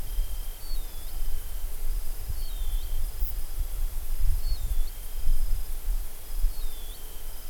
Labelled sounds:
Band-winged Nightjar (Systellura longirostris)
- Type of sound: song
- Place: Parque Nacional Serra da Canastra, São Roque de Minas, MG, Brazil
- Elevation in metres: 1100
- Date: 2017-02-24 05:00
- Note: Also classified as Hydropsalis longirostris (Piacentini et al., 2015) Recorder: Songmeter SM2+ / Microphone: SMX-II / Amplified by factor 11.0 with Raven Pro 1.6 software. Data used in the recorder's undergraduate thesis. Universidade Federal do Rio Grande do Norte, Brazil. Part of the sound collection of the Laboratory of Bioacoustics (LaB), UFRN, Brazil